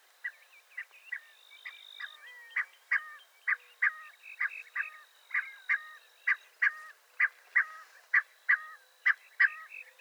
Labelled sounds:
Scaled Quail (Callipepla squamata)